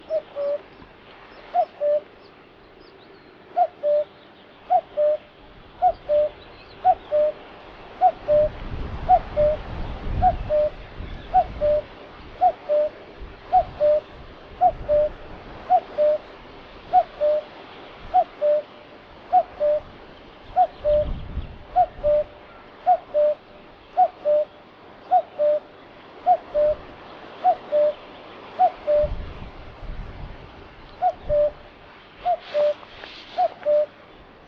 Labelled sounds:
Common Cuckoo (Cuculus canorus)
- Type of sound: song
- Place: Gedser, Sewage plant and pump station on Søndre Boulvard, Denmark
- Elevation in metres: 4
- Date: 2010-06-26 09:32